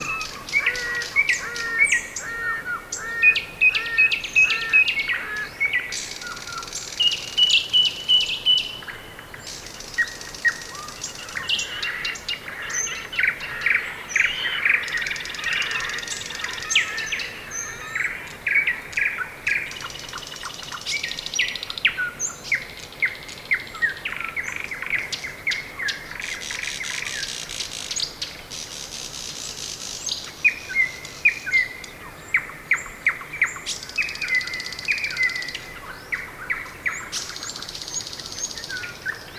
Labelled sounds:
Thrush Nightingale (Luscinia luscinia)
- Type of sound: song
- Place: Jalakäijate sild Põduste jõe matkarajale (near Kuressaare), Saaremaa Parish, Saare maakond, Estonia
- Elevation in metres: 0
- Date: 2020-05-05 04:01
- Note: Two specimens, like passing messages from one to another in both directions. Unfortunately very noisy environment near houses